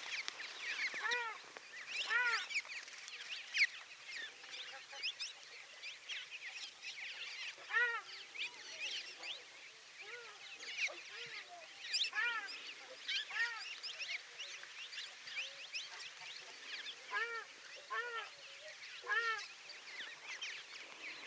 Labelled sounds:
Mongolian Finch (Bucanetes mongolicus)
- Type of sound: flight call